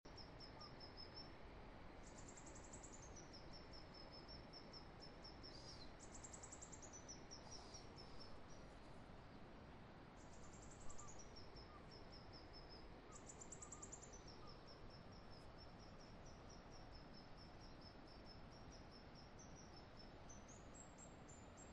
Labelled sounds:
Mrs. Gould's Sunbird (Aethopyga gouldiae)
- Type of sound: call
- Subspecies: dabryii
- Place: Mianyang Shi, Sichuan Sheng, China
- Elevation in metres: 2050
- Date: 2016-06-01 12:00